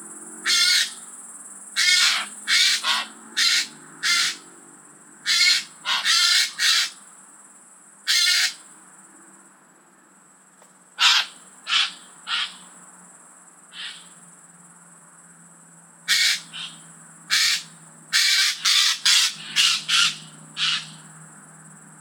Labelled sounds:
Eurasian Jay (Garrulus glandarius)
- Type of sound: call